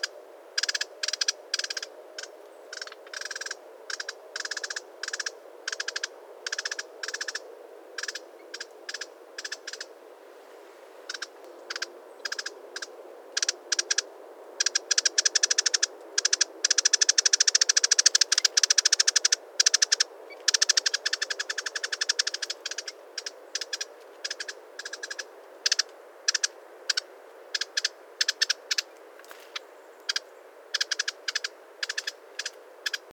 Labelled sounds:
Wrentit (Chamaea fasciata)
- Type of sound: call